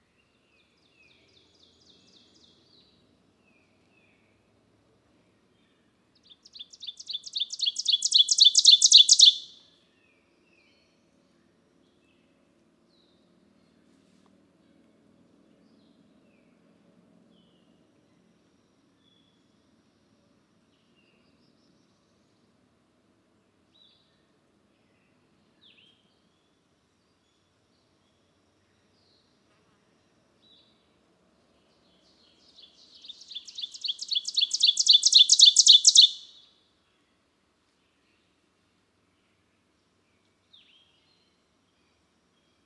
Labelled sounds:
Ovenbird (Seiurus aurocapilla)
- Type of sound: song
- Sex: male
- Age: adult
- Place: Lancy Brook Wetlands Brookline / Mason, Hillsborough County, New Hampshire, United States
- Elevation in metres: 110
- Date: 2021-06-20 10:30